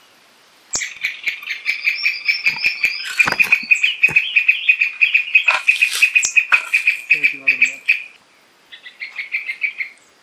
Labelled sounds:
White-collared Foliage-gleaner (Anabazenops fuscus)
- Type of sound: song
- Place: Resende, Rio de Janeiro, Brazil
- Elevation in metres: 800
- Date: 2021-09-23 11:19